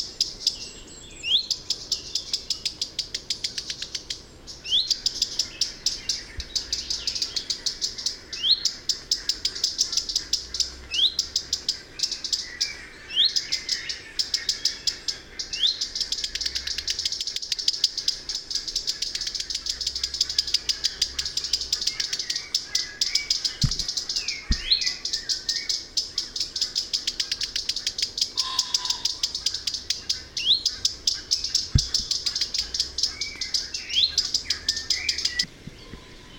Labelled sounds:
Common Redstart (Phoenicurus phoenicurus)
- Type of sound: alarm call